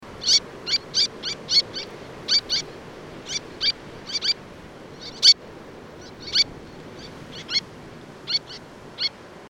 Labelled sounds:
Little Tern (Sternula albifrons)
- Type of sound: call
- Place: Great Yarmouth District (near Winterton-on-Sea), Norfolk, England, United Kingdom
- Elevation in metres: 10
- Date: 2020-07-22 17:30